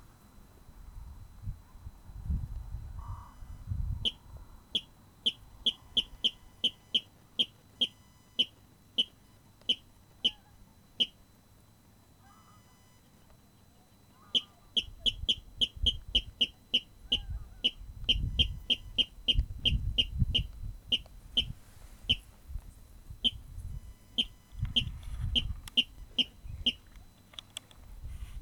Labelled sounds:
Water Rail (Rallus aquaticus)
- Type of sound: call